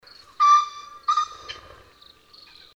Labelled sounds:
Common Pheasant (Phasianus colchicus)
- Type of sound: advertising call
- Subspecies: turcestanicus
- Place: Aquoel, Kazakhstan
- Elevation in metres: 180
- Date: 2011-04-14 20:14